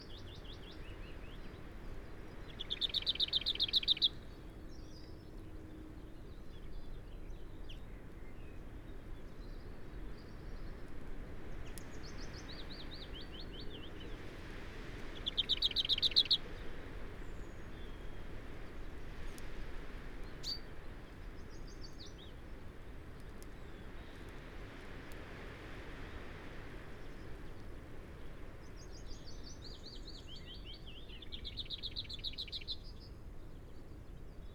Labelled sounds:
Lesser Whitethroat (Curruca curruca)
- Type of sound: song
- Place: Ryedale District (near West Lutton), North Yorkshire, England, United Kingdom
- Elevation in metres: 100
- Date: 2016-05-02 07:02